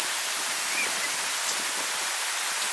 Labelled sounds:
Piping Plover (Charadrius melodus)
- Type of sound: call
- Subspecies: melodus
- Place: Coastguard Station, Jones Beach, Long Island, New York, United States
- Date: 2014-04-13 14:00
- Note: Habitat: bay shore; heavy wind; is this the scream of a child or gull, or a single whistle of a shorebird such as Piping Plover?